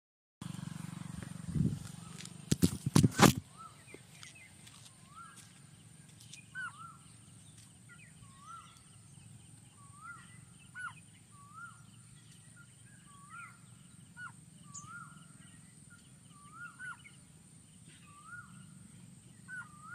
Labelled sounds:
Blue-faced Malkoha (Phaenicophaeus viridirostris)
- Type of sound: call
- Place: Kattampally, Kannur, Kerala, India
- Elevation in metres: 15
- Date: 2019-09-15 08:30
- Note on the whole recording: Seen this bird